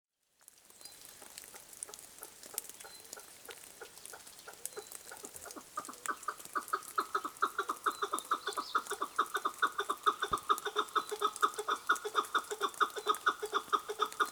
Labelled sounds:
Chukar Partridge (Alectoris chukar)
- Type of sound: song
- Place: Khakestar, Razavi Khorasan Province, Iran
- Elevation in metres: 1800
- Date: 2022-05-03 09:35